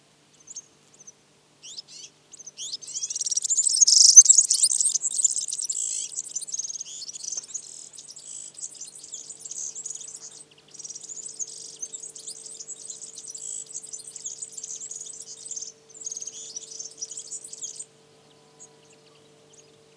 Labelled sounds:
European Serin (Serinus serinus)
- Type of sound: song, song in flight
- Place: Vauvert, Gard, Languedoc-Roussillon, France
- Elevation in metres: 0
- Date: 2018-04-22 16:00